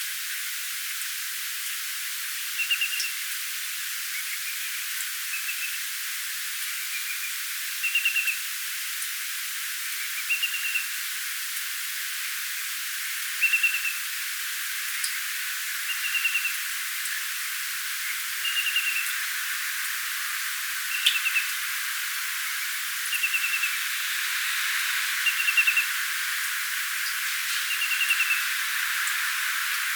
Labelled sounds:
Common Greenshank (Tringa nebularia)
- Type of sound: flight call
- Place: Amersfoort, Amersfoort, Utrecht, Netherlands
- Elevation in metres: 10
- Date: 2017-07-15 03:05